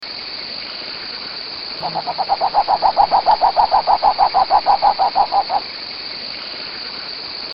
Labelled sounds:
Long-tufted Screech Owl (Megascops sanctaecatarinae)
- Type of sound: song
- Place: Fazenda Santa Rita, Parque Nacional da Serra do Itajaí, Indaial, Santa Catarina, Brazil
- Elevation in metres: 770
- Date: 2007-09-09